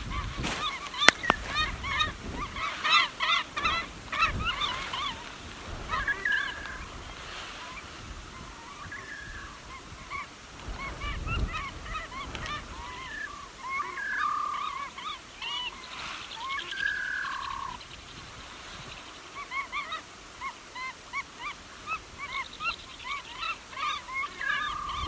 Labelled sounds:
Hooded Grebe (Podiceps gallardoi)